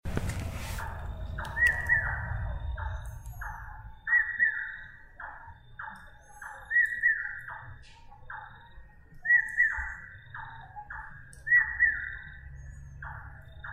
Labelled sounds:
Common Hawk-Cuckoo (Hierococcyx varius)
- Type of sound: call
- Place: Dehradun, Dehradun, Uttarakhand, India
- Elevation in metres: 600
- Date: 2013-03-07 06:00